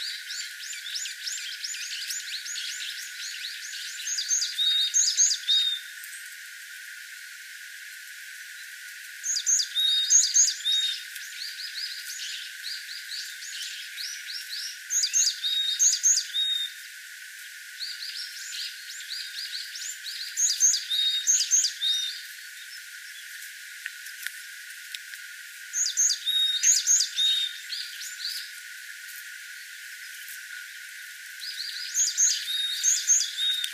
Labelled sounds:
Varied Tit (Sittiparus varius)
- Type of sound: song